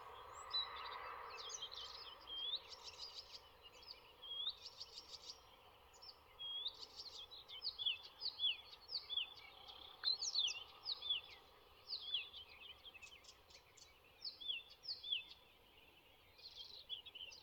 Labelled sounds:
Blyth's Reed Warbler (Acrocephalus dumetorum)
- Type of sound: song